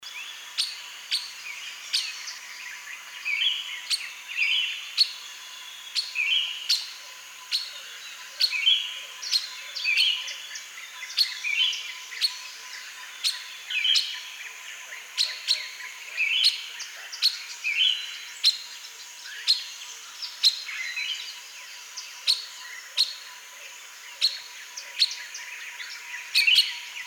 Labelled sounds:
Brown-capped Weaver (Ploceus insignis)
- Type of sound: call
- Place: Rondo Retreat garden and nearby trail system, Kakamega Forest, Kakamega County, Kenya
- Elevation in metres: 1600
- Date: 2018-11-22 07:21